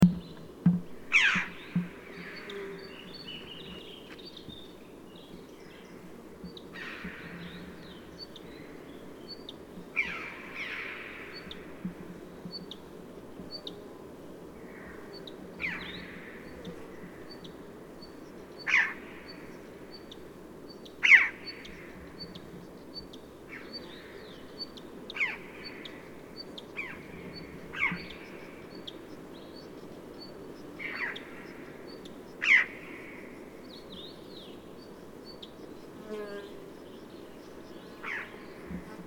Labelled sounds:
Red-billed Chough (Pyrrhocorax pyrrhocorax)
- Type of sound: call
- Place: Yakawlang, Bamiyan, Afghanistan
- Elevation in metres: 3000
- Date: 2008-06-10 10:00
- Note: Recording made during a survey for the Wildlife Conservation Society WCS in the prospective (and now definite) first national park of Afghanistan around Band-e Amir lakes